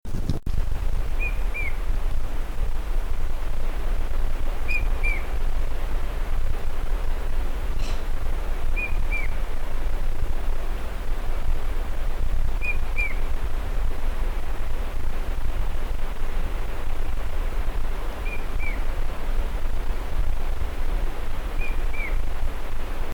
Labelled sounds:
Urubamba Antpitta (Grallaria occabambae)
- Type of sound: song
- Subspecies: occabambae
- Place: Abra Malaga, Cuzco, Peru
- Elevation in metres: 3700
- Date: 2005-10-20 11:00